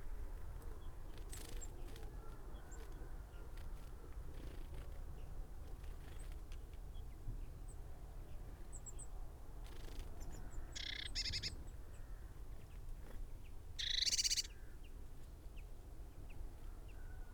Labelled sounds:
Eurasian Blue Tit (Cyanistes caeruleus)